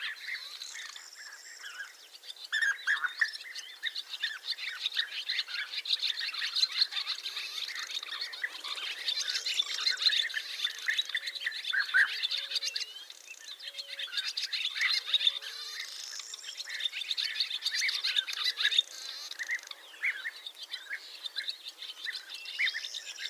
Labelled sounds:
European Bee-eater (Merops apiaster)